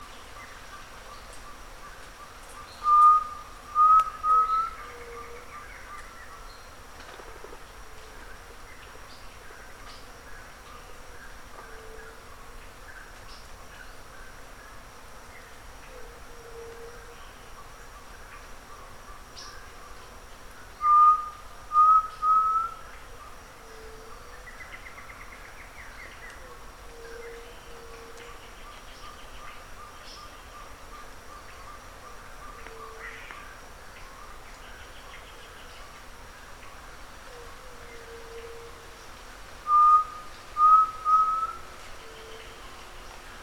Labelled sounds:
Undulated Tinamou (Crypturellus undulatus)
- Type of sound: ID certainty 100%. (Archiv. tape 378 side A track 26 seq. B)